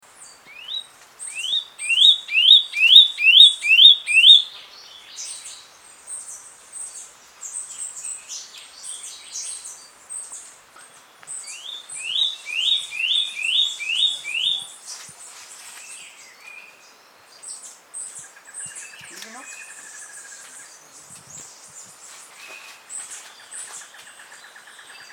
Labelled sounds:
Scrub Greenlet (Hylophilus flavipes)
- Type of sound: call, song
- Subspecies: xuthus
- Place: Coiba Island, Panama
- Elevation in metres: 10
- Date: 2016-12-24